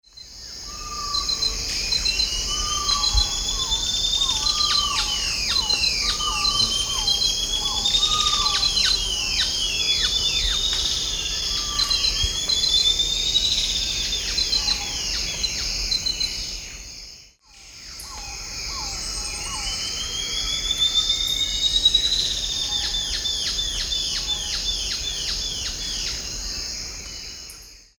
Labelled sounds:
Ocellated Antbird (Phaenostictus mcleannani)
- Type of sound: song
- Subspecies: pacificus
- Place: Esmeraldas: Playa de Oro, village and vicinity, Río Santiago, Ecuador
- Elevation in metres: 200
- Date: 1997-05-05